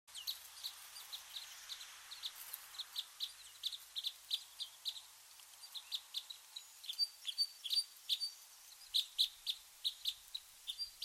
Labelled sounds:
Red Crossbill (Loxia curvirostra)
- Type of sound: call, flight call, song
- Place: refugio de la serpiente, estepa, Sevilla, Andalucía, Spain
- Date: 2015-12-21